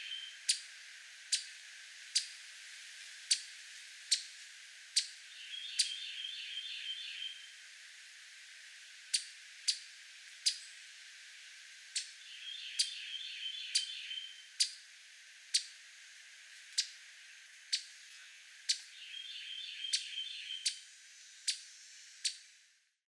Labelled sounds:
Ovenbird (Seiurus aurocapilla)
- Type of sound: call